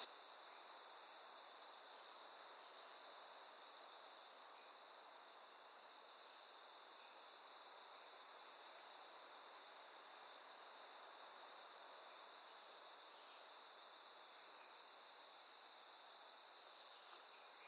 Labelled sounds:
Temminck's Seedeater (Sporophila falcirostris)
- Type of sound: song
- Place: Ilha Grande. Reserva Biológica da Praia do Sul, Brazil
- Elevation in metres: 45
- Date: 2014-09-29 06:30